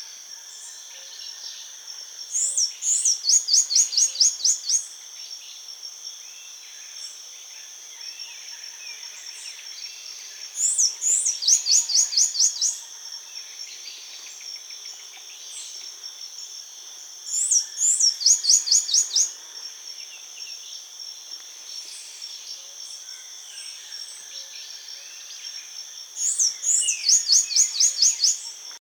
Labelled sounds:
Black-capped Sparrow (Arremon abeillei)
- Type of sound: song